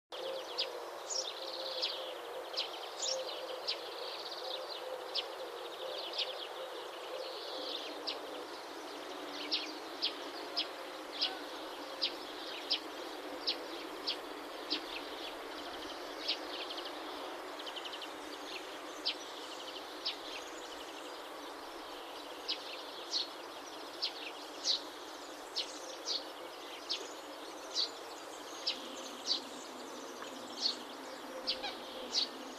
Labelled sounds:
Eurasian Tree Sparrow (Passer montanus)
- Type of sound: song
- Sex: male
- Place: parque del alamillo, sevilla, andalucía, Spain
- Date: 2015-04-06
- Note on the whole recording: Urban park with natural vegetation and two lagoons. Un parque periurbano con gran cantidad de vegetación autóptona y dos lagunas